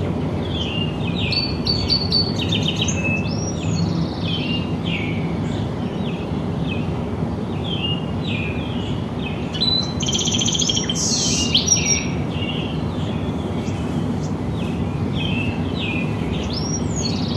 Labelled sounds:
Song Sparrow (Melospiza melodia)
- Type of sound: song